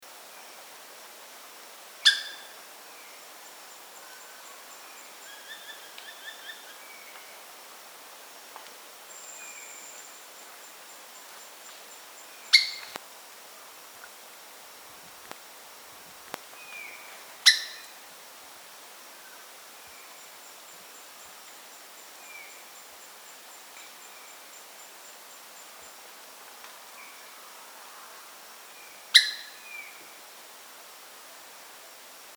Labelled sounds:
Variable Shrikethrush (Colluricincla fortis)
- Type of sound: call
- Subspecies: despecta
- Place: Varirata National Park, Central Province, Papua New Guinea
- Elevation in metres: 850
- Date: 2016-09-04 12:05